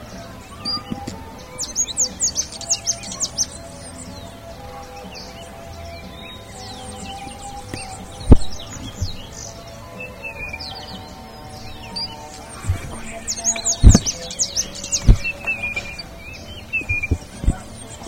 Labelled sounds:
Black-and-white Seedeater (Sporophila luctuosa)
- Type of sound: song